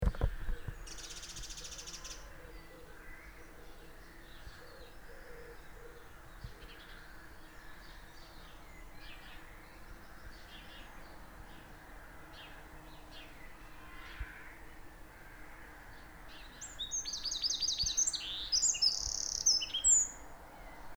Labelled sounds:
Eurasian Wren (Troglodytes troglodytes)
- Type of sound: call, song
- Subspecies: zetlandicus
- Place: Weisdale, Shetland Islands, Scotland, United Kingdom
- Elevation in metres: 50
- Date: 2022-05-25 06:00
- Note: Call then song phrase from bird in woodland